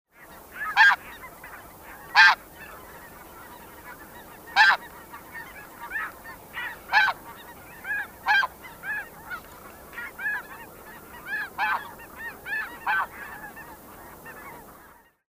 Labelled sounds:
Snow Goose (Anser caerulescens)
- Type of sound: flight call
- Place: Vendel Road, Salton Sea NWR, Brawley, Imperial County, California, United States
- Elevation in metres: -70
- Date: 2017-12-30 15:28
- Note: one in flight nearby with I think both Ross' and Snow Geese in background